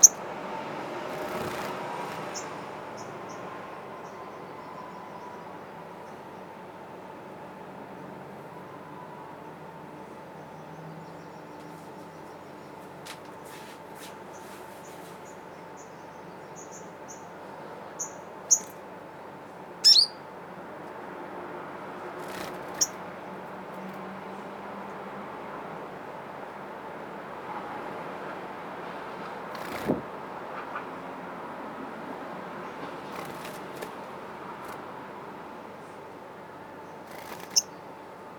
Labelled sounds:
Olive-backed Sunbird (Cinnyris jugularis)
- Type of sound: call